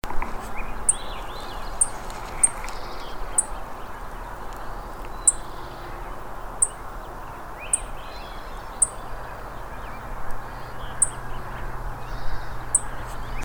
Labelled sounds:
Savannah Sparrow (Passerculus sandwichensis)
- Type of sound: call
- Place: Island View Beach Regional Park, Central Saanich, Vancouver Island, BC, Canada
- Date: 2012-07-07 09:09